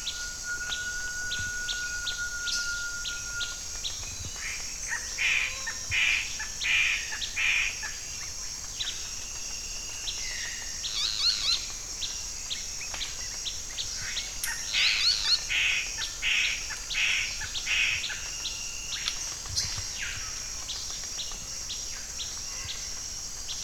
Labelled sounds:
Grey Antbird (Cercomacra cinerascens)